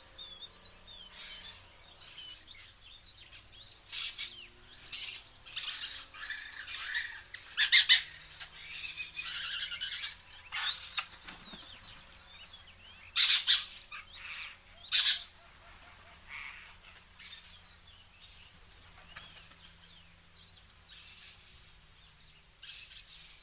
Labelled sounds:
Lesser Kestrel (Falco naumanni)